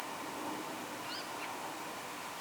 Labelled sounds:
Fieldfare (Turdus pilaris)
- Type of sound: nocturnal flight call
- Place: Skanörs södra stadspark, Vellinge Municipality, Skåne län, Sweden
- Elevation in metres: 0
- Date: 2020-10-12 04:18